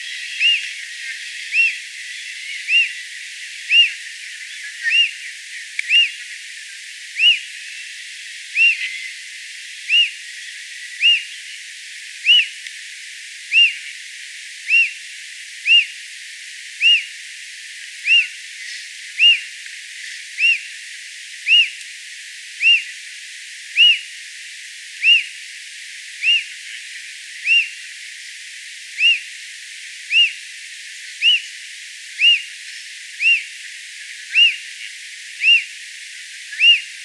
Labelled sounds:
White-crested Elaenia (Elaenia albiceps)
- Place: Lapataia, Ushuaia, Tierra del Fuego, Argentina
- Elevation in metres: 0
- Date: 2023-02-18 09:30